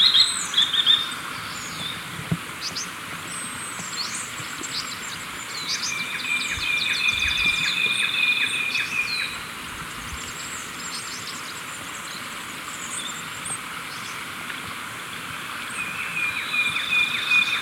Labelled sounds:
Rufous Wren (Cinnycerthia unirufa)
- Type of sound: song
- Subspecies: unibrunnea
- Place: Morona-Santiago: Páramo de Matanga, Ecuador
- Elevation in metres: 3300
- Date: 1992-11-15 06:25